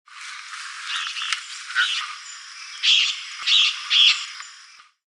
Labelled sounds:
White-crowned Parrot (Pionus senilis)
- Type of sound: flight call
- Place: Sierra de Ocotitlan, Mexico
- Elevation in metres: 1150
- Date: 2016-03-01 09:40